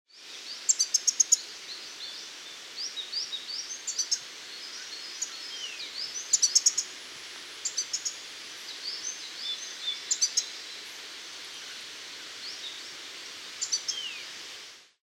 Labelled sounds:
African Dusky Flycatcher (Muscicapa adusta)
- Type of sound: call
- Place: Magamba forest reserve, Tanga, Tanzania
- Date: 2019-11-02 17:00